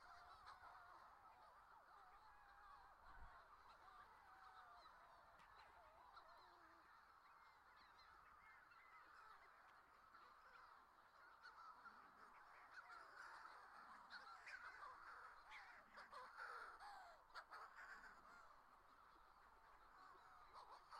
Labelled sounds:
Manx Shearwater (Puffinus puffinus)